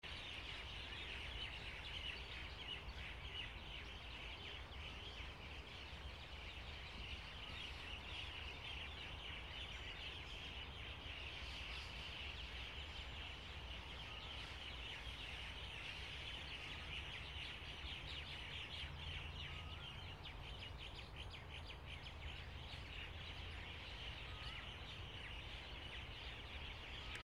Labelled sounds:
Crested Myna (Acridotheres cristatellus)
- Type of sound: nocturnal flight call
- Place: 流花山公园 (near Shenzhen Shi), Guangdong Sheng, China
- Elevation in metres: 0
- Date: 2020-03-01 19:30